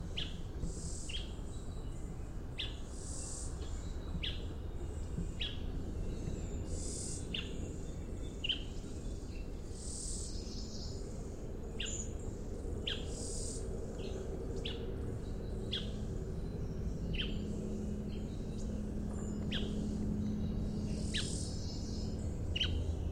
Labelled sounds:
Grey Silky-flycatcher (Ptiliogonys cinereus)
- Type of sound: call
- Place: Mex DF entrance Desierto de los Leones, Mexico
- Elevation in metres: 2900
- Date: 2016-06-18 09:30